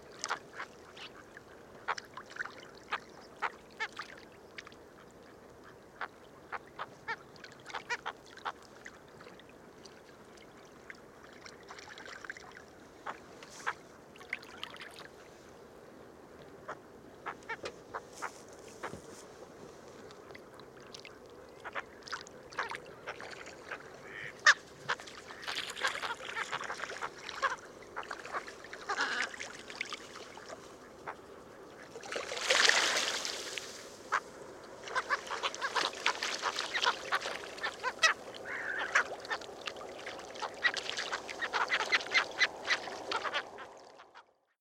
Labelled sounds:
Slender-billed Gull (Chroicocephalus genei)
- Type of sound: call